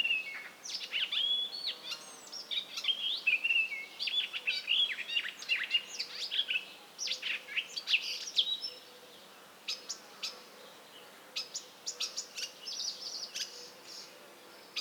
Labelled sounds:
Icterine Warbler (Hippolais icterina)
- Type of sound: song